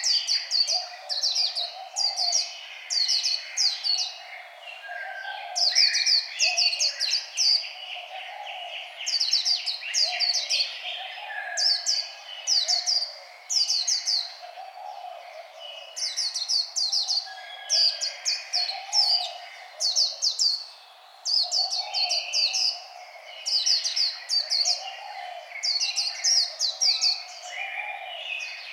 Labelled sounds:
Swinhoe's White-eye (Zosterops simplex)
- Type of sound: dawn song